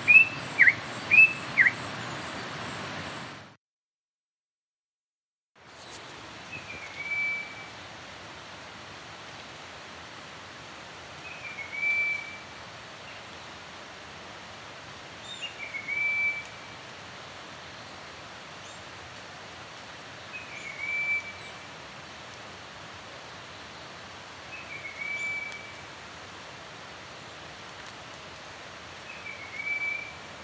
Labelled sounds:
Rusty-breasted Wren-Babbler (Gypsophila rufipectus)